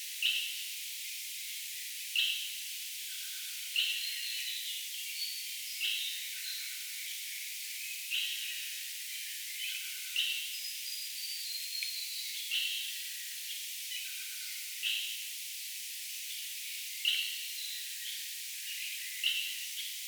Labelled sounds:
Common Square-tailed Drongo (Dicrurus ludwigii)
- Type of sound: call
- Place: Suni camp, Chita Forest, southern Udzungwa Scarp, Tanzania
- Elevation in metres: 1502
- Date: 2019-07-10 18:26
- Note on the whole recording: Drongo mimic african sparrowhawk. But also true african goshawk calling